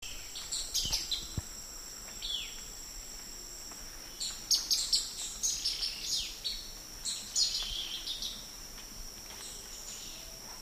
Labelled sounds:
Golden-headed Manakin (Ceratopipra erythrocephala)
- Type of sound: call
- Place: Sabanitas, Inirida, Guainia, Colombia
- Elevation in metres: 90
- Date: 2014-02-03 07:30